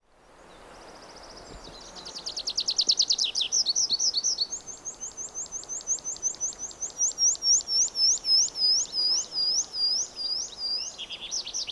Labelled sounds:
Tree Pipit (Anthus trivialis)
- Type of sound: song
- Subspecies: trivialis
- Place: Le Malzieu-Forain, Lozère, Languedoc-Roussillon Midi-Pyrénées, France
- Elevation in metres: 1200
- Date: 2016-06-24 18:25